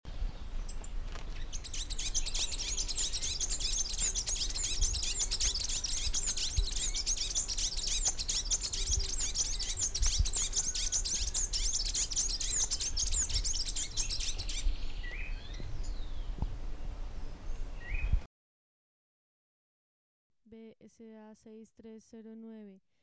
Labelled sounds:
Rufous-browed Conebill (Conirostrum rufum)
- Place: PNN Chicaque, vereda Fute, Colombia
- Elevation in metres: 2538
- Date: 2000-05-31